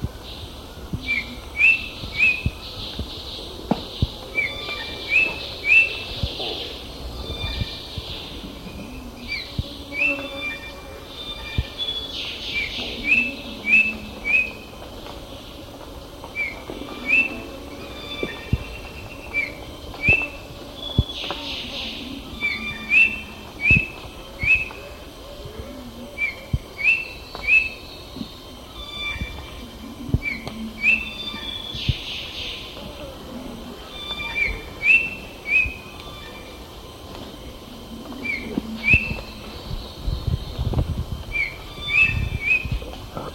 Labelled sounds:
Olive Flyrobin (Kempiella flavovirescens)
- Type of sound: song
- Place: Waropen Atas, Papua, Indonesia
- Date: 2007-05-02 08:37